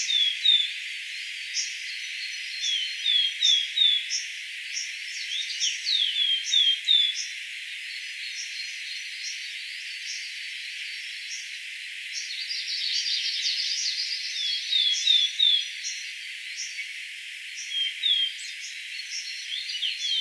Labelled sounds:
Willow Tit (Poecile montanus)
- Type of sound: song